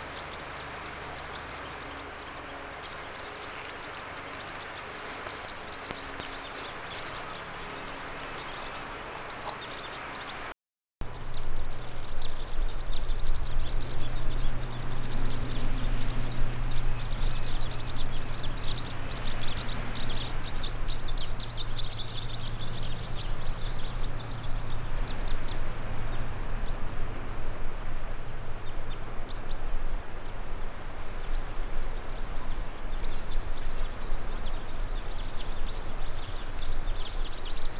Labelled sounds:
Red Crossbill (Loxia curvirostra)